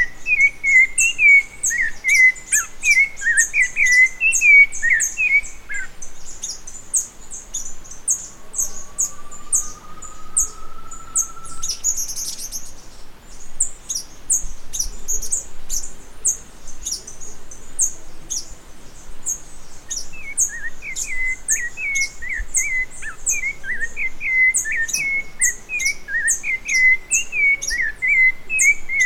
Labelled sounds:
Rufous-bellied Thrush (Turdus rufiventris)
- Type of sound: song